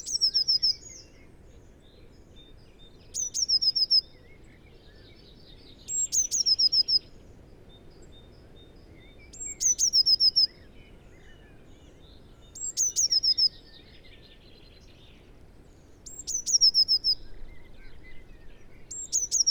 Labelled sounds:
Eurasian Blue Tit (Cyanistes caeruleus)
- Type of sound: song